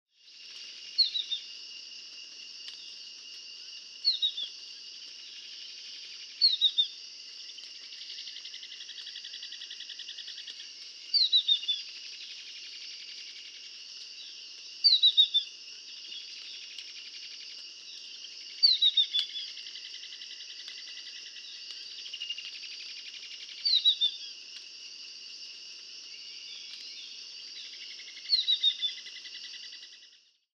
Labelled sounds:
White-flanked Antwren (Myrmotherula axillaris)
- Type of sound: call, song
- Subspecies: axillaris
- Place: Brownsberg, Brokopondo, Suriname
- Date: 2014-03-17 07:00